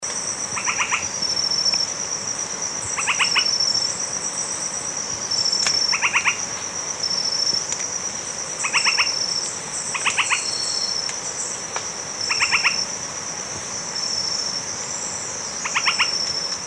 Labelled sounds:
White-crowned Tapaculo (Scytalopus atratus)
- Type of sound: song
- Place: Morona-Santiago: w-slope Cord. de Cutucú, Ecuador
- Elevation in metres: 1000
- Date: 1984-04-11